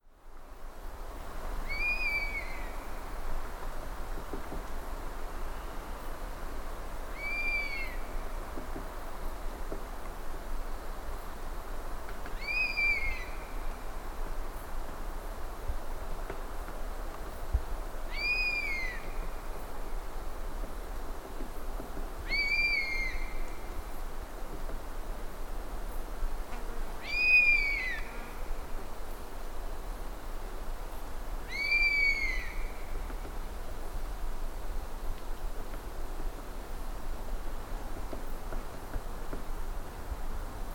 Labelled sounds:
European Honey Buzzard (Pernis apivorus)
- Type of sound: flight call
- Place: Naturpark Stromberg-Heuchelberg, Baden-Württemberg, Germany
- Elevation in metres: 260
- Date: 2016-08-09 18:30
- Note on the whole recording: Seen but not identified visually. Two birds in straight flight over forest